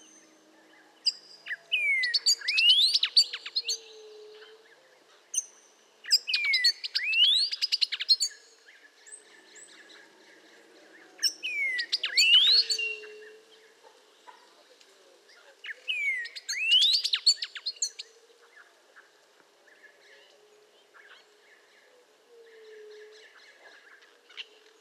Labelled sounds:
Cinnamon-bellied Saltator (Saltator grandis)
- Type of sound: duet